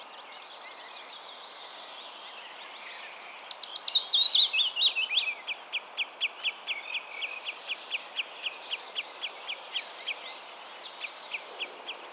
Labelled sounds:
Willow Warbler (Phylloscopus trochilus)
- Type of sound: song